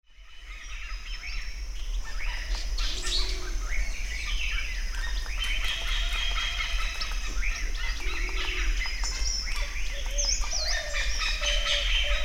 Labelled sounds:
Oriental Pied Hornbill (Anthracoceros albirostris)
- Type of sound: call
- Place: Kaziranga National Park, Assam, India
- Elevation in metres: 90
- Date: 2015-01-24 09:00
- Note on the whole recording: Saw one bird in the distance atop a large tree. However, there obviously were more. Only normalised in Soundforge